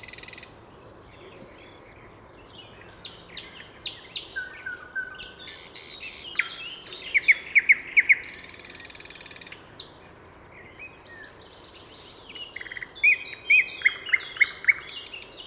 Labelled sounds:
Thrush Nightingale (Luscinia luscinia)
- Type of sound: song